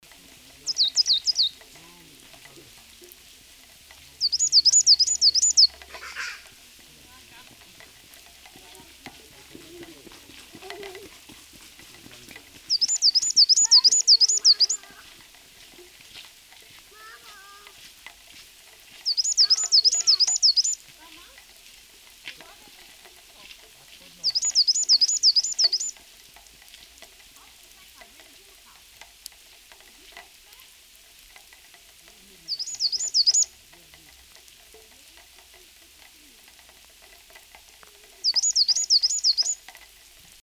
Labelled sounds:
Coal Tit (Periparus ater)
- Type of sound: song
- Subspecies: ater
- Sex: male
- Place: Karpacz, jeleniogórski, Dolnoslaskie, Poland
- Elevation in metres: 900
- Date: 2013-05-03 13:42
- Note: Same bird as XC132598 , XC132599 and XC132600